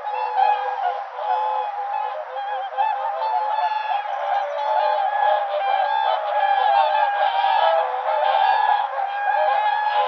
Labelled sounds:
Whooper Swan (Cygnus cygnus)
- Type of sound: call